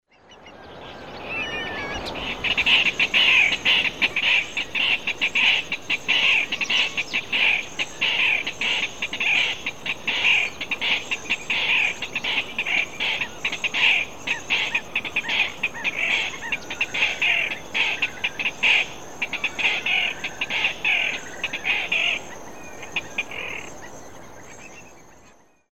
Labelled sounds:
Mangrove Rail (Rallus longirostris)
- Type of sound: song
- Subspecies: cypereti
- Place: Manabí: Pedernales, Ecuador
- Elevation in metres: 30
- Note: Moore et al. 2013: Bird Sounds of Ecuador DVD Pair in courtship display